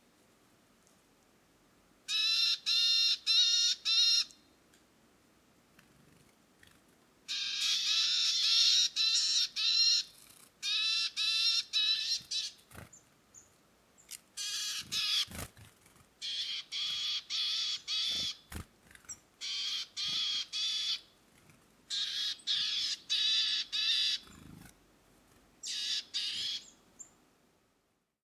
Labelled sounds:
Willow Tit (Poecile montanus)
- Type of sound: call